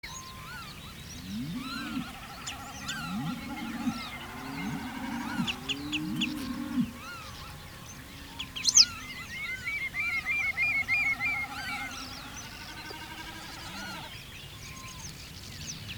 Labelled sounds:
Common Redshank (Tringa totanus)
- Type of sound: call, song
- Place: Khvadukasy, Krasnochetayskiy rayon, Chuvashia, Russian Federation
- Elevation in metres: 70
- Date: 2017-05-27 08:00